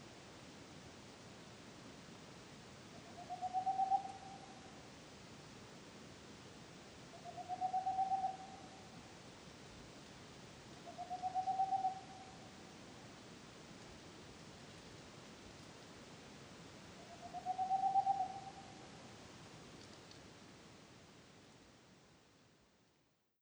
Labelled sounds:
Boreal Owl (Aegolius funereus)
- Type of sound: song